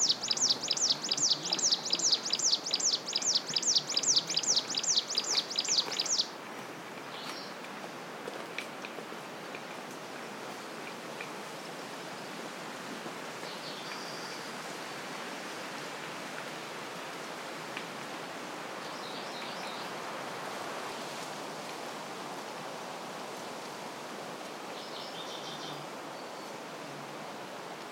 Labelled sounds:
Chinese Leaf Warbler (Phylloscopus yunnanensis)
- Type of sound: song